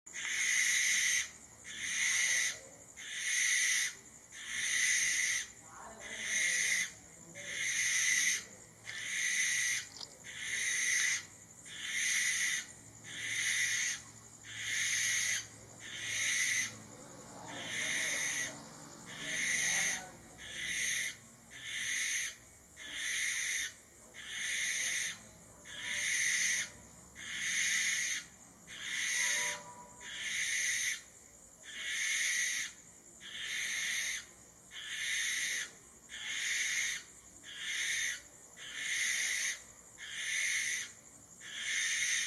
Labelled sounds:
Eastern Barn Owl (Tyto javanica)
- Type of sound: call
- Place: Patan, Gujarat, India
- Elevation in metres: 90
- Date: 2017-09-11 20:00
- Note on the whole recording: A Barn-owl screeching through a window of a deserted room in a dark corner of GMERS Medical College building